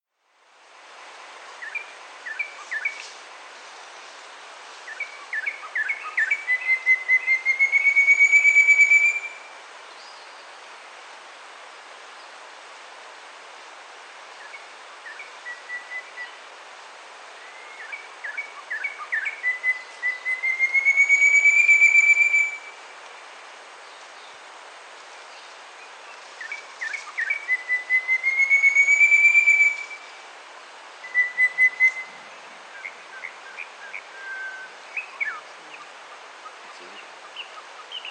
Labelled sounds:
White-browed Robin-Chat (Cossypha heuglini)
- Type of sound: song
- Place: Makurupini Forest, adjacent to Buzi River, nr Chipinge, Manica Province, Zimbabwe
- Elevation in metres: 340
- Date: 1993-01-12 10:45